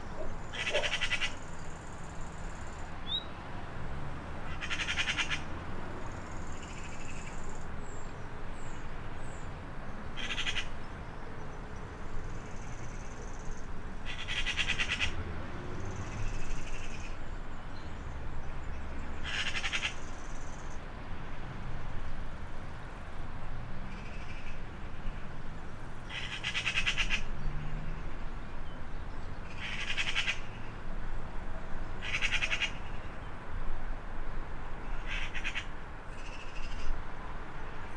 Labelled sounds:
Eurasian Magpie (Pica pica)
- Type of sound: call
- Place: Głogów (near Ruszowice), głogowski, Województwo dolnośląskie, Poland
- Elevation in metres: 100
- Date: 2018-08-21 11:00